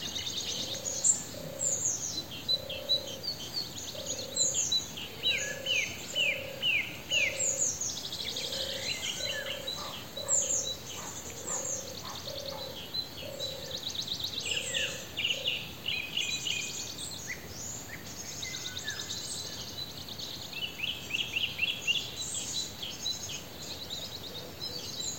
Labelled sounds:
Song Thrush (Turdus philomelos)
- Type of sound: song